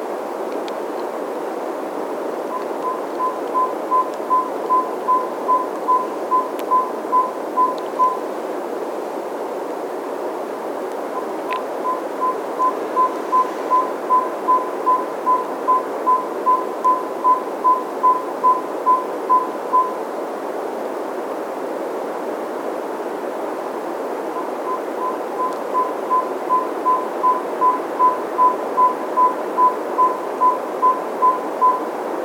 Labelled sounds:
Northern Saw-whet Owl (Aegolius acadicus)
- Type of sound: song